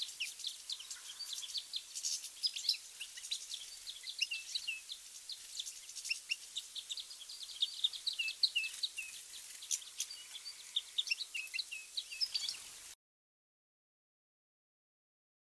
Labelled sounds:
Red Crossbill (Loxia curvirostra)